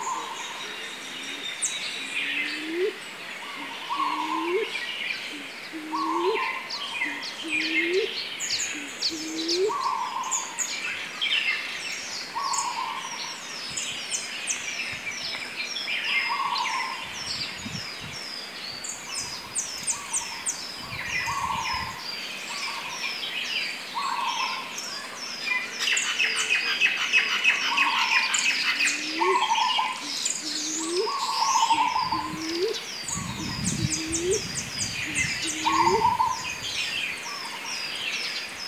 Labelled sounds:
Malagasy Turtle Dove (Nesoenas picturatus)
- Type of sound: song